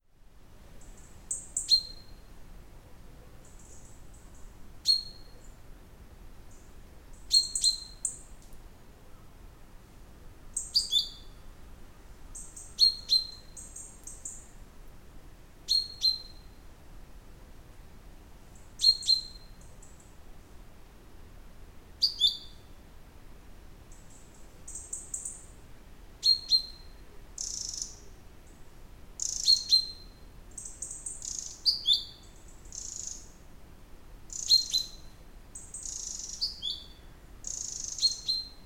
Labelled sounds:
Common Chaffinch (Fringilla coelebs)
- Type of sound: call
- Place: Ireland (near Bangor), Ards and North Down, Northern Ireland, United Kingdom
- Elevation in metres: 30
- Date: 2014-07-13 06:30
- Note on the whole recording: A selection of calls from an adult male Chaffinch on breeding territory on 13th July. The territorial double-note is a 'falling couplet' because the second note is lower in pitch. I transcribe it as 'dee feat'. Incidentally, although each rendition of 'dee-feat' on this clip contains both parts of the double note, from time to time a Chaffinch will drop the first half of the double note ('dee-') and continue with just the second note ('feat'). Classic contact notes - given throughout the year - come first. So there is a 'pink' [0:01; 0:04] and the same note doubled to 'pink, pink' [0:07; 0:15; 0:18, 0:26; 0:29]. The default territorial 'dee-feat' (also referred to in books as 'rain song') is at 0:10; 0:21; 0:31; and, five final repetitions, from 0:44 to the end. A Robin makes quiet ticks at various points [0:07 is where it starts, although overlapped by the Chaffinch at this moment] and a Wren gives a total of ten alarm chitters, beginning at 0:27 until the 42nd second